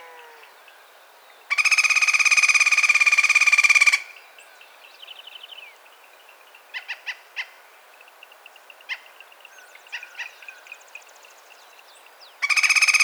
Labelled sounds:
Andean Flicker (Colaptes rupicola)
- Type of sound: call
- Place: District of Leimebamba (near Leimebamba), Chachapoyas Province, San Martin, Peru
- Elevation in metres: 2900
- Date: 2023-11-28 06:30